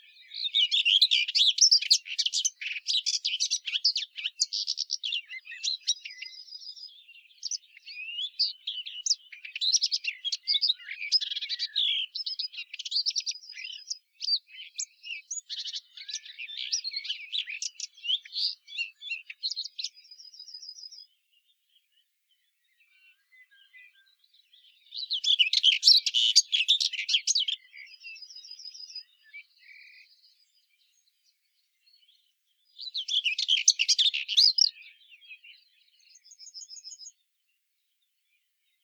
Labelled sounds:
Common Whitethroat (Curruca communis)
- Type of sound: song